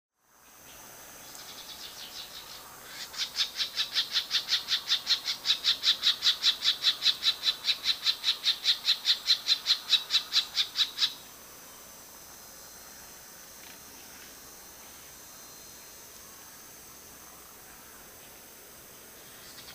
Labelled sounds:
Blue-headed Vireo (Vireo solitarius)
- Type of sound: call, song
- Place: Orlando Wetlands, Christmas, Orange County, Florida, United States
- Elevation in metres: 0
- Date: 2017-10-27 10:26